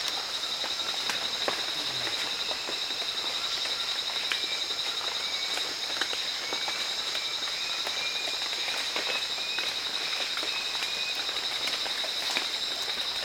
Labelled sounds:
Bronzy Jacamar (Galbula leucogastra)
- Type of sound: song
- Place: Solano, Caqueta, Colombia
- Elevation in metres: 180
- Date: 2019-08-09 06:18